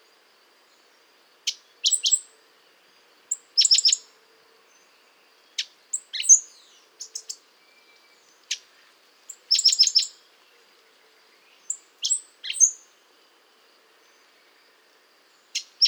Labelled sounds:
Five-striped Sparrow (Amphispizopsis quinquestriata)
- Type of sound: song